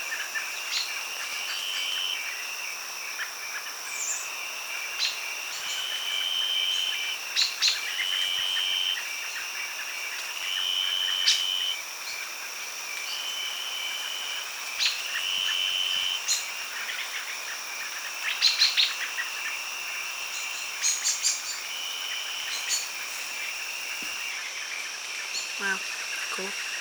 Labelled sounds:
American Robin (Turdus migratorius)
- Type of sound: call